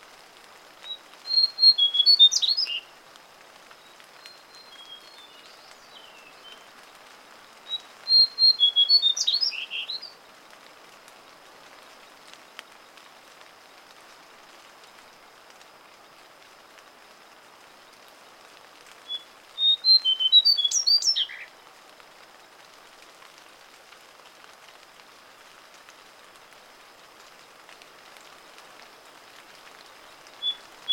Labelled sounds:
Lesser Shortwing (Brachypteryx leucophris)
- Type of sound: song